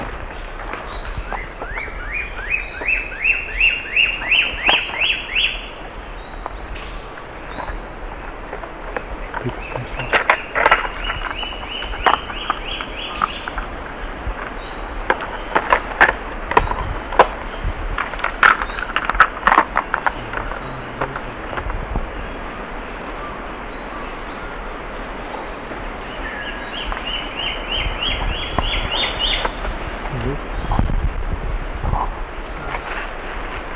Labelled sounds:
Wing-banded Antbird (Myrmornis torquata)
- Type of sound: song
- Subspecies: torquata
- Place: Rio Grande, Sierra de Imataca, Bolivar, Venezuela
- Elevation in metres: 320
- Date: 1994-07-15
- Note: Spontaneous song. Human voices in background